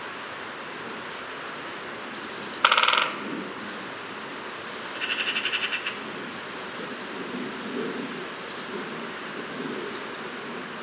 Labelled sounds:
Great Spotted Woodpecker (Dendrocopos major)
- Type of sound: drumming